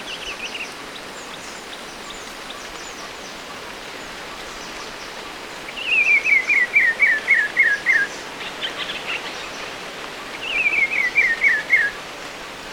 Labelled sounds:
Brown-crowned Tchagra (Tchagra australis)
- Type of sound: song